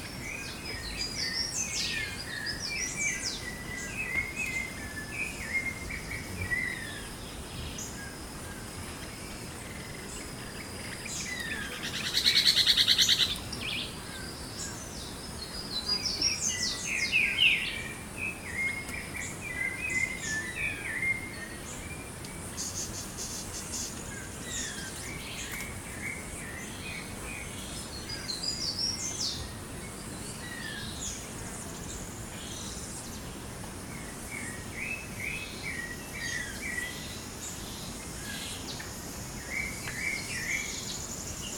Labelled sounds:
Green-winged Saltator (Saltator similis)